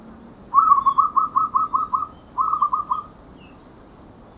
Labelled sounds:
Zebra Dove (Geopelia striata)
- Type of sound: song
- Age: adult
- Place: Benchakitti Park (near Bangkok), Khlong Toei, Krung Thep Maha Nakhon, Thailand
- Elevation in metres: 0
- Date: 2023-11-29 13:07